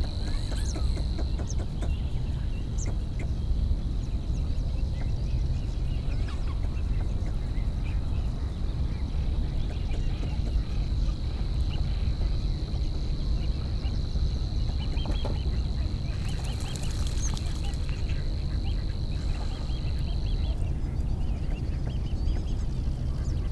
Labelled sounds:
Common Pochard (Aythya ferina)
- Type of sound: call